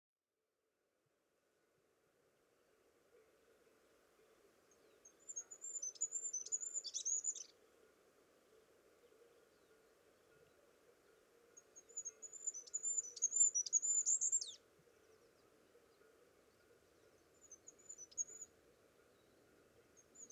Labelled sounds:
Goldcrest (Regulus regulus)
- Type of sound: imitation, song
- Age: adult
- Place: Pallars Sobirà (near Boldís Sobirà), Lleida, Catalunya, Spain
- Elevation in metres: 1500
- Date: 2024-02-04 12:51